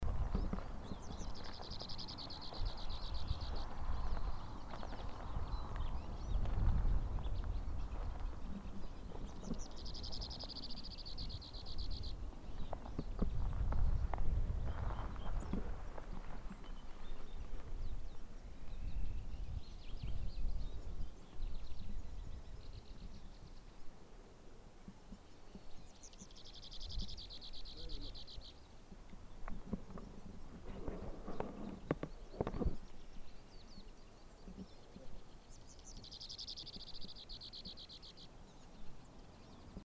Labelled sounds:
Greenish Yellow Finch (Sicalis olivascens)
- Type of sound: song
- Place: Azul Pampa, Jujuy, Argentina
- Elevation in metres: 3500
- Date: 2012-02-12 10:00